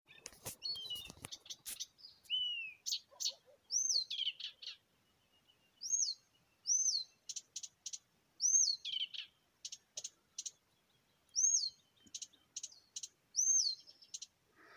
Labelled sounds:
Blyth's Reed Warbler (Acrocephalus dumetorum)
- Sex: male
- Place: Gmina Czaplinek (near Kluczewo), Powiat drawski, Zachodniopomorskie, Poland
- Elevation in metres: 140
- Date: 2021-06-22 00:30